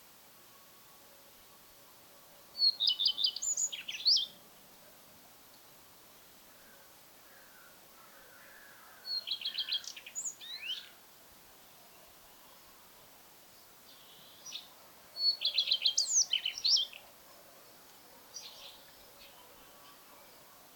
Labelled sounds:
Common Redstart (Phoenicurus phoenicurus)
- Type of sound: song